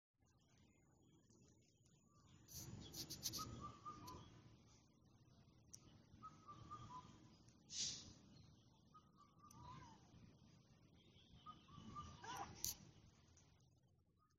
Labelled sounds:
Indian Cuckoo (Cuculus micropterus)
- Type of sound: song
- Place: Shanghai Botanical Garden, China
- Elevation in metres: 10
- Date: 2018-05-15 17:30